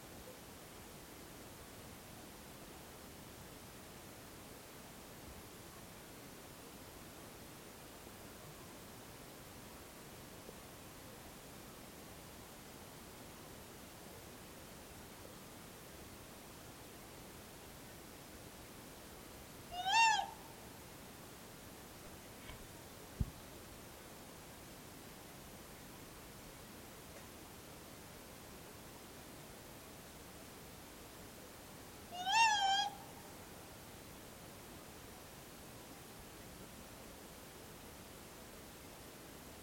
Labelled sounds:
Boreal Owl (Aegolius funereus)
- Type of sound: call